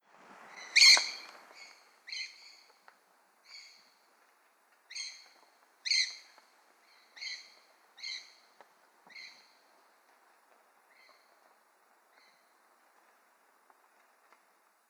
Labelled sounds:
Black-capped Parakeet (Pyrrhura rupicola)
- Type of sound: call
- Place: Abra de Maruncunca, Puno, Peru
- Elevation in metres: 2100
- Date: 2007-06-15
- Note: Two individuals, flight calls. In the subcanopy. Interior of montane forest